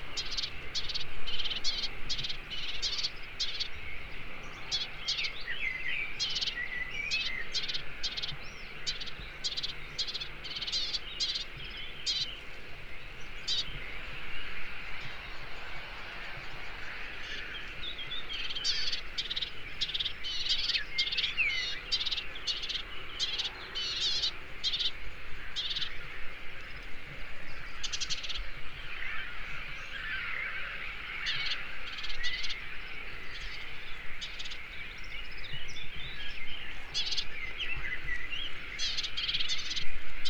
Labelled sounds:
Melodious Warbler (Hippolais polyglotta)
- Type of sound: call